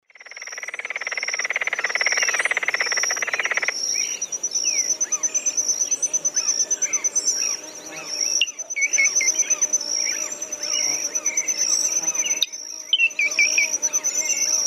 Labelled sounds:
Grey-breasted Crake (Laterallus exilis)
- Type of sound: call, song
- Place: Itapoá, Itapoá, Santa Catarina, Brazil
- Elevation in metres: 0
- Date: 2014-11-20 06:30